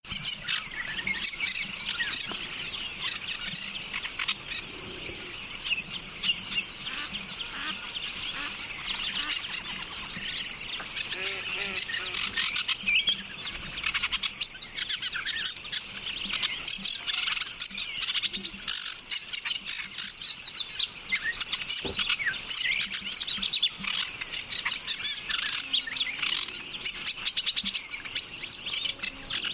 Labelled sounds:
Sedge Warbler (Acrocephalus schoenobaenus)
- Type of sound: song
- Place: Port Alfred, Western District, Eastern Cape, South Africa
- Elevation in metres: 0
- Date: 2016-02-23 07:30